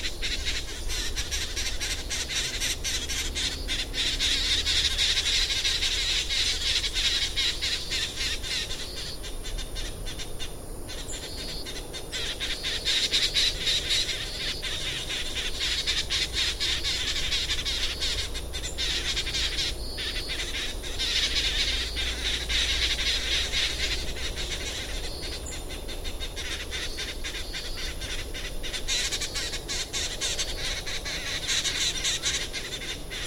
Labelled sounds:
San Blas Jay (Cyanocorax sanblasianus)
- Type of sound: song